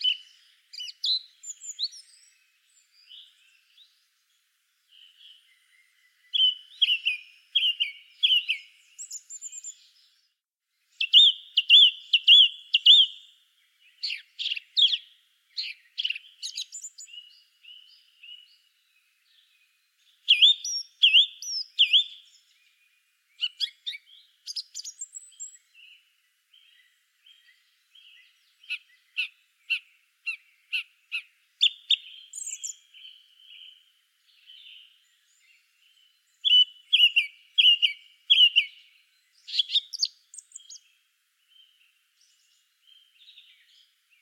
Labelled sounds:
Song Thrush (Turdus philomelos)
- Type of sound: song